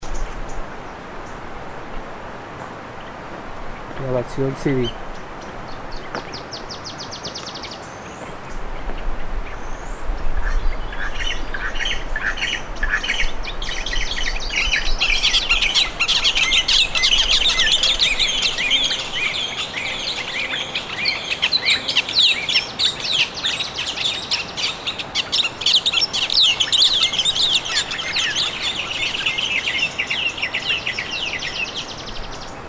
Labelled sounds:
Colombian Mountain Grackle (Macroagelaius subalaris)
- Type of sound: song
- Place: Soata (Reserva de Aves para Amazilia castaneiventris y Macroagelaius), Colombia
- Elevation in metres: 2450
- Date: 2012-07-03 06:09